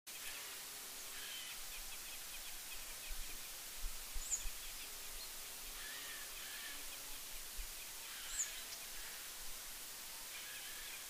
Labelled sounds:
Hawfinch (Coccothraustes coccothraustes)
- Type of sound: call, flight call
- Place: cortijo los quejigares, sierra de las nieves, málaga, andalucía, Spain
- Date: 2016-01-13